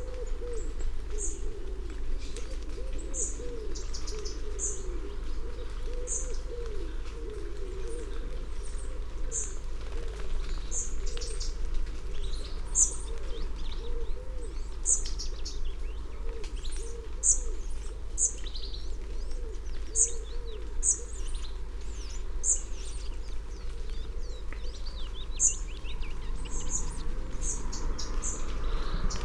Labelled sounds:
Spotted Flycatcher (Muscicapa striata)
- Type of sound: call